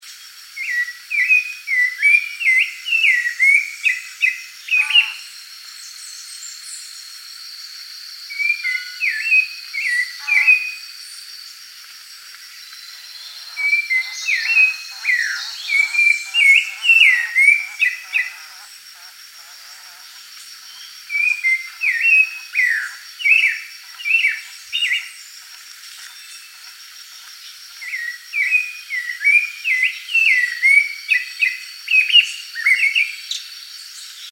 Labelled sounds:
Pale-vented Thrush (Turdus obsoletus)
- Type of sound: song
- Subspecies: parambanus
- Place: Buenaventura Reserve, El Oro, Ecuador
- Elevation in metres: 850
- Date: 2002-01-02 10:30